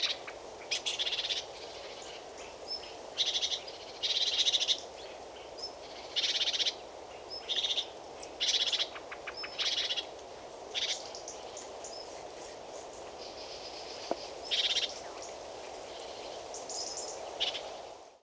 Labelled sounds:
Great Tit (Parus major)